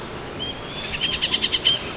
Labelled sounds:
White-rumped Triller (Lalage leucopygialis)
- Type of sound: call
- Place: Tambun, West Dumoga, North Sulawesi, Indonesia
- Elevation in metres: 160
- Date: 2013-09-22 09:30